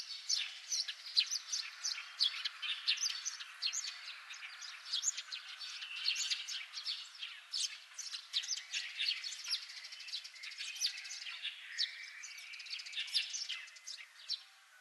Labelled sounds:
Eurasian Tree Sparrow (Passer montanus)